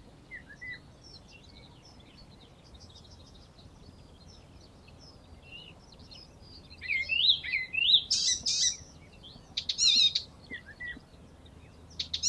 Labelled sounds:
Icterine Warbler (Hippolais icterina)
- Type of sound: song